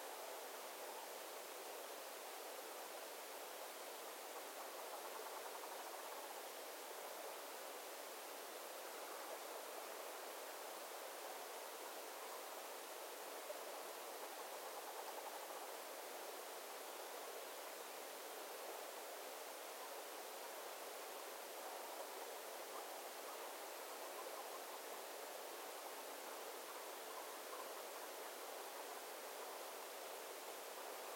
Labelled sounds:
Willow Ptarmigan (Lagopus lagopus)
- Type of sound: song